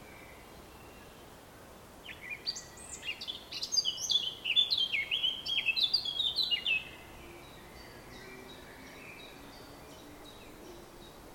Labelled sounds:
Eurasian Blackcap (Sylvia atricapilla)